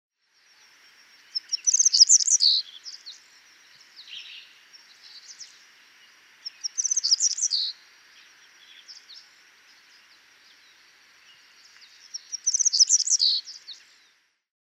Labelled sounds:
Cinnamon-breasted Bunting (Emberiza tahapisi)
- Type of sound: song
- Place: Gibe gorge area, Ethiopia
- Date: 2015-12-20 9:00